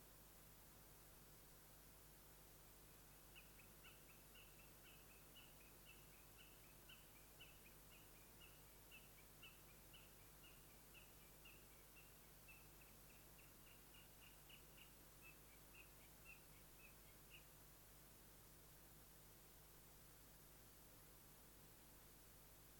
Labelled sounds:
Common Snipe (Gallinago gallinago)
- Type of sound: call, drumming
- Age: adult
- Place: Rùm, Highland Council, Scotland, United Kingdom
- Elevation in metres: 10
- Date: 2021-04-25 00:07